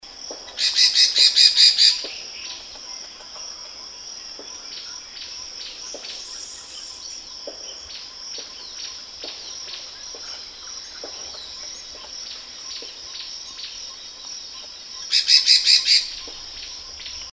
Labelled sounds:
Cardinal Woodpecker (Dendropicos fuscescens)
- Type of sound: call
- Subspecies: sharpii
- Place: Mount Cameroon, Cameroon
- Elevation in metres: 1400
- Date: 2012-03-27
- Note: A bird moving above us in semi-open canopy over the trail